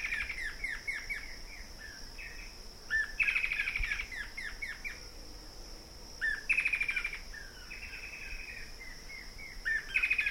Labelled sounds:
Blackish Antbird (Cercomacroides nigrescens)
- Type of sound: song